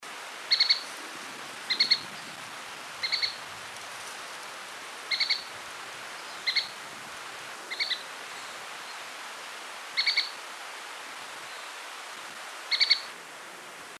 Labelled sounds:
Trilling Tapaculo (Scytalopus parvirostris)
- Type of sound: call
- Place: Corani, Chapare, Cochabamba, Bolivia
- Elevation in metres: 3300
- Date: 2021-02-23 15:50